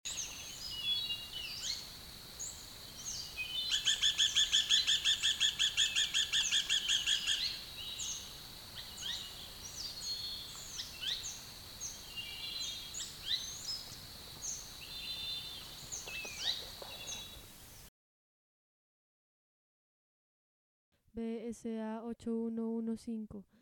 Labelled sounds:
Golden-olive Woodpecker (Colaptes rubiginosus)